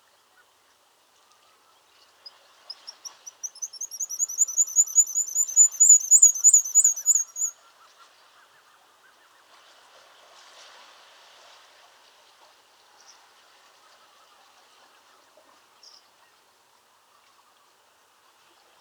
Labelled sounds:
Black Guillemot (Cepphus grylle)
- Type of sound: alarm call, begging call, call, flight call, song
- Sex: female, male
- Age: juvenile
- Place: Flatey Island, Iceland
- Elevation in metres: 0
- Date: 2018-07-17 10:00